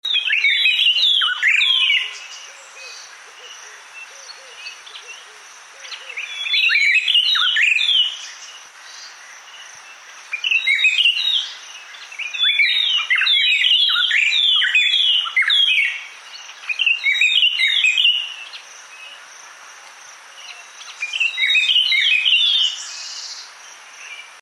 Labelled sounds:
White-browed Robin-Chat (Cossypha heuglini)
- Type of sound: Song
- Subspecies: heuglini
- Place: Popa Falls, Namibia
- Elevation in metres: 1000
- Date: 2009-11-22 7:43